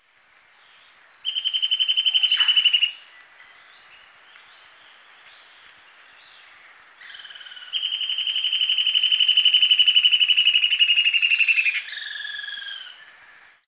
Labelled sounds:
White-browed Antbird (Myrmoborus leucophrys)
- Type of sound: song
- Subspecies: leucophrys
- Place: Manu Amazonia Lodge, Cuzco, Peru
- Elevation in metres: 200
- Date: 1995-06-29 09:00
- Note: ID certainty 100%. (Archiv. tape 29 side A track 20 seq. A)